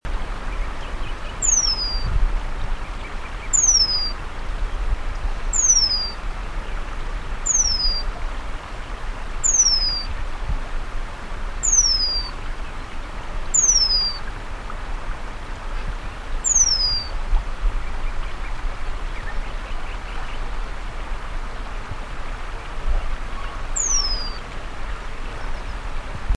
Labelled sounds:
White-crowned Penduline Tit (Remiz coronatus)
- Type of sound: call
- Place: near Dzhabagly village, southern Kazakhstan province, Kazakhstan
- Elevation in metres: 1200
- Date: 2008-05-18